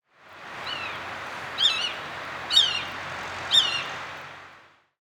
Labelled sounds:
Shikra (Accipiter badius)
- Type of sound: call
- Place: Boulevard Park, Shahrud, Semnan Province, Iran
- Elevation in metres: 1400
- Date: 2022-05-07 09:15
- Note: High-pass filtered. zf8 + smart mini pluggy em272